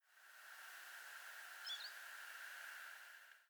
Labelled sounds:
Northern Lapwing (Vanellus vanellus)
- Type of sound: flight call, nocturnal flight call
- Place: Tychy Hetmańska (near Tychy), Tychy, śląskie, Poland
- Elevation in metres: 260
- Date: 2020-09-24 20:58
- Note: Nocturnal recording in the city, high pass filter 2500 Hz, 12 dB, ZOOM H1n